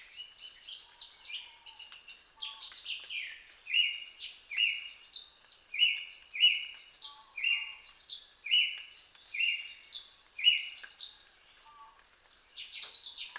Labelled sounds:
Ochre-breasted Tanager (Chlorothraupis stolzmanni)
- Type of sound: song